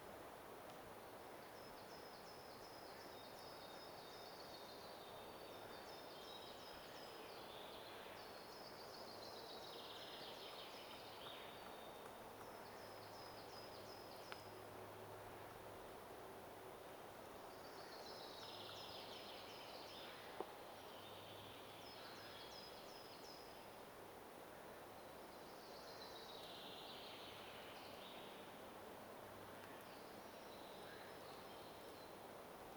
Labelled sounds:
Black Woodpecker (Dryocopus martius)